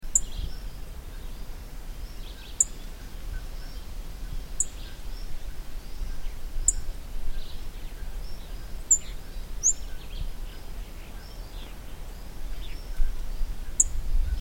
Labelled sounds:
Bay-chested Warbling Finch (Castanozoster thoracicus)
- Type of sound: call
- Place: ZA Reserva Biológica Estadual do Sassafrás, Rodovia SC 477 divisa entre Itaiópolis e Doutor Pedrinho, Santa Catarina, Brazil
- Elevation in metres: 970
- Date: 2008-11-06 13:30